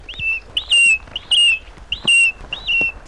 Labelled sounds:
Red-crowned Crane (Grus japonensis)
- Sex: male
- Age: juvenile
- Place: Brykin Bor, Spasskiy rayon, Ryazanskaya oblast', Russian Federation
- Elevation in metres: 100
- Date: 2006-11-06 11:00
- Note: Recording contain 5 chirp calls of 107-days-old human-raised Red-crowned crane chick (male)